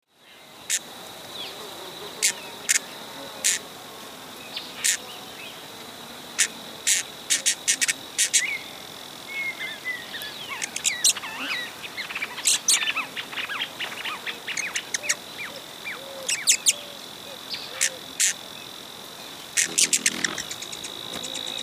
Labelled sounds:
Horned Sungem (Heliactin bilophus)
- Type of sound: call, song
- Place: Agua Fria Road, Chapada dos Guimaraes, MT, Brazil
- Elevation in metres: 300
- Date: 2015-09-18 06:00